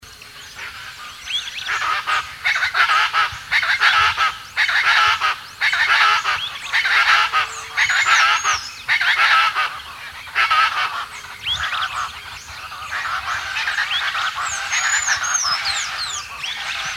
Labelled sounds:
Chaco Chachalaca (Ortalis canicollis)
- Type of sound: song
- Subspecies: canicollis
- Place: Salta: Quebrada de la Horqueta 1, Argentina
- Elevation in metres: 1021
- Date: 2017-12-09 06:15